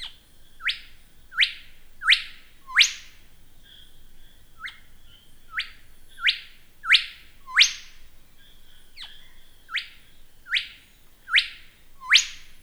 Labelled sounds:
Oriole Whistler (Pachycephala orioloides)
- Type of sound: song